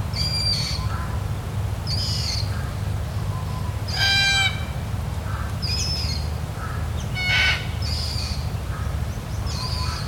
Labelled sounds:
Red-tailed Black Cockatoo (Calyptorhynchus banksii)
- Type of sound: call